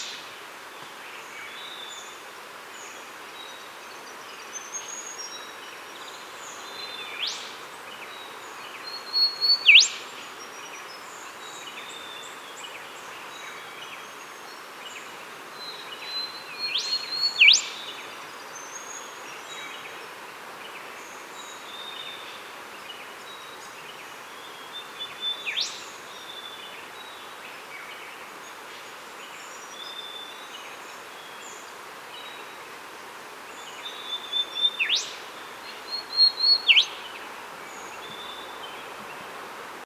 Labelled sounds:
Australian Golden Whistler (Pachycephala pectoralis)
- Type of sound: song